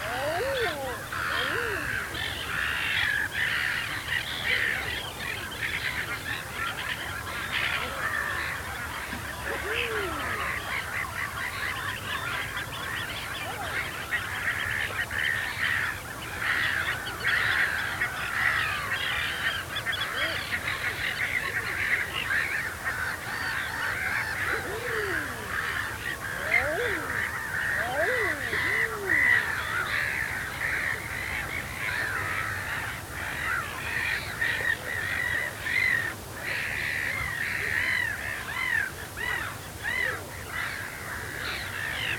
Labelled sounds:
Common Eider (Somateria mollissima)
- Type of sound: song